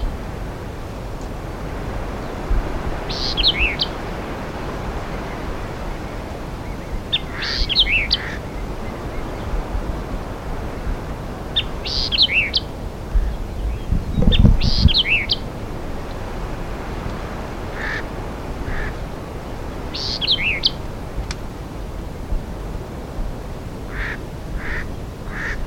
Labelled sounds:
White-eyed Vireo (Vireo griseus)
- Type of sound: song